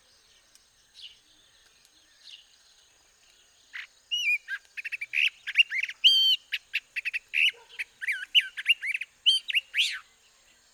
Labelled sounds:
Curve-billed Thrasher (Toxostoma curvirostre)